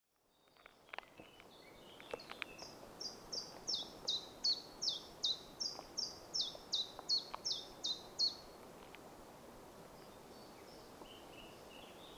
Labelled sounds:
Common Chiffchaff (Phylloscopus collybita)
- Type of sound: song
- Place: Ards Forest Park & Friary, Ireland
- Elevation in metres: 80
- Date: 2021-07-07 08:00